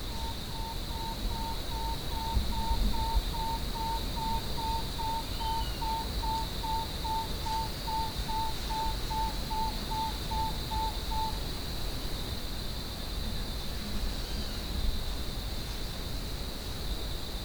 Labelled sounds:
Spotted Bamboowren (Psilorhamphus guttatus)
- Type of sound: song